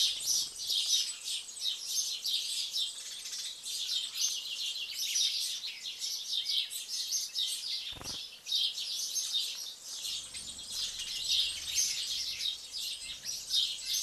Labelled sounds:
House Sparrow (Passer domesticus)